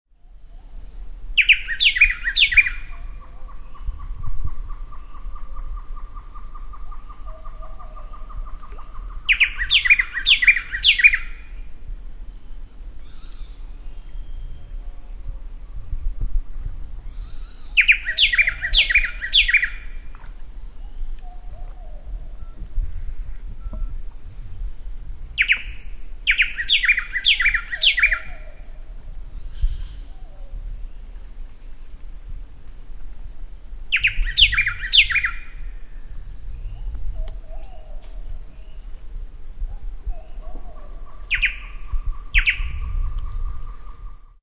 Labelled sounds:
Buff-breasted Wren (Cantorchilus leucotis)
- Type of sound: song
- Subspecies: peruanus
- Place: Otorongo Lodge, Loreto, Peru
- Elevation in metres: 100
- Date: 2010-05-28 9:25